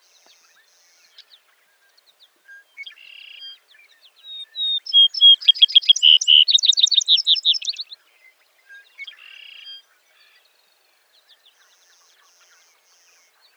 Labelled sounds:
Vesper Sparrow (Pooecetes gramineus)
- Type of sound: song